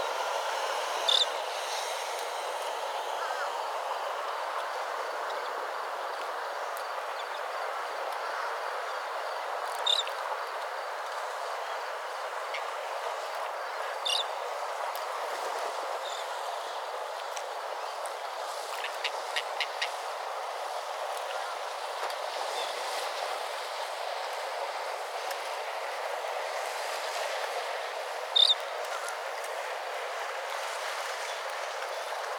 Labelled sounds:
Royal Tern (Thalasseus maximus)
- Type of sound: call